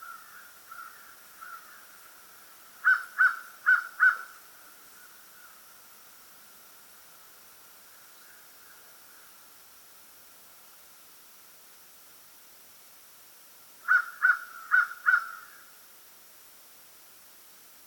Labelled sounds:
American Crow (Corvus brachyrhynchos)
- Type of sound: call